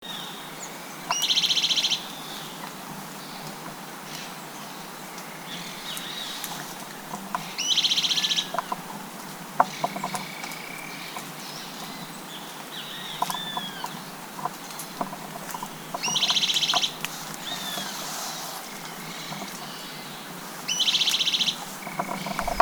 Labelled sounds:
Bran-colored Flycatcher (Myiophobus fasciatus)
- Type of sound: song
- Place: Belmonte, Bahia, Brazil
- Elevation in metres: 20
- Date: 2014-08-27 07:00
- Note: FCF01276 - Fonoteca Casa da Floresta